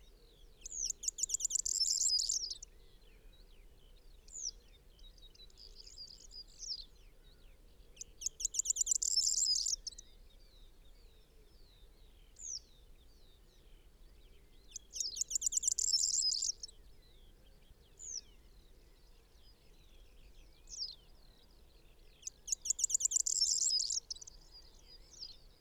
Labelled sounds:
Corn Bunting (Emberiza calandra)
- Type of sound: song